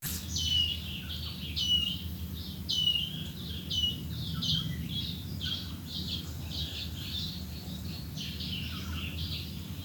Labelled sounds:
Canary White-eye (Zosterops luteus)
- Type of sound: song
- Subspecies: luteus
- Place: East Point, Darwin Municipality, Northern Territory, Australia
- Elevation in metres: 20
- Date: 2021-10-27 08:50